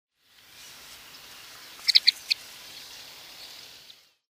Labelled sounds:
Thick-billed Longspur (Rhynchophanes mccownii)
- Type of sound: flight call
- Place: Crown Point, Mission Bay, San Diego, California, United States
- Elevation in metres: 0
- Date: 2018-11-07 13:08
- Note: rattle